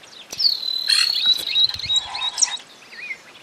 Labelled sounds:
Scimitar-billed Woodcreeper (Drymornis bridgesii)
- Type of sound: duet, song
- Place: Parque Estadual do Esphinillo Barra do Quaraí, Brazil
- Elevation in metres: 70
- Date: 2021-11-03 9:47